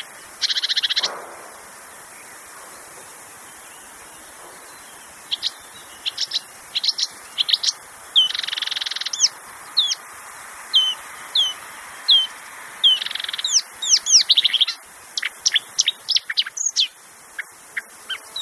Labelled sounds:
Marsh Warbler (Acrocephalus palustris)
- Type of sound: song